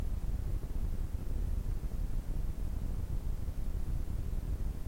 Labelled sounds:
Black-bellied Bustard (Lissotis melanogaster)
- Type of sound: call
- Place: Mara Siria Camp, Mara Triangle, Kenya
- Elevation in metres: 1800
- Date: 2014-10-24 16:30